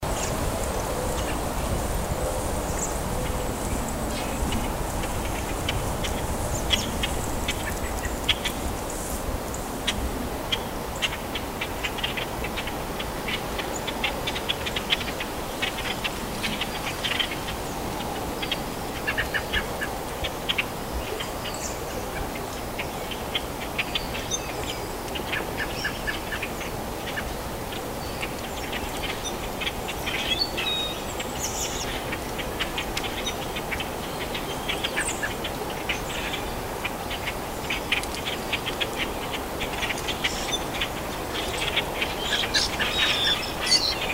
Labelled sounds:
Common Grackle (Quiscalus quiscula)
- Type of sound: call
- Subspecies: stonei
- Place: United States Knoxville, Tennessee, United States
- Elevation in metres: 150
- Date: 2011-02-08